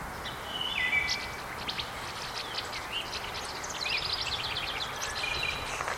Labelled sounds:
Northern Rough-winged Swallow (Stelgidopteryx serripennis)
- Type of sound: call
- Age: adult
- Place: Brookville Township (near Brookville), Franklin County, Indiana, United States
- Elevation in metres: 240
- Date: 2022-05-04 09:19
- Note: Flock of 8 birds on barbed wire fence and flying around to catch insects. Loosely associated with a group of Tree Swallows